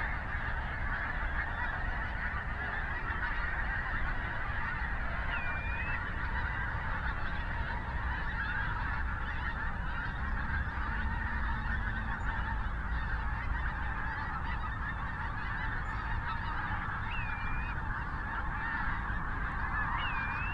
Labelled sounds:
Pink-footed Goose (Anser brachyrhynchus)